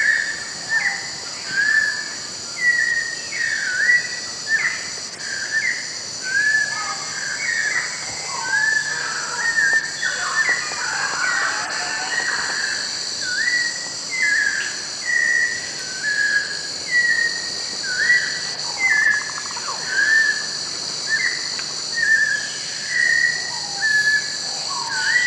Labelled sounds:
White-necked Thrush (Turdus albicollis)
- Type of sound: song